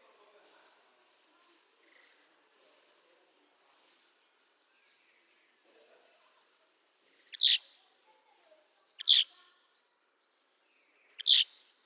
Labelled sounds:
Red-billed Starling (Spodiopsar sericeus)
- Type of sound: call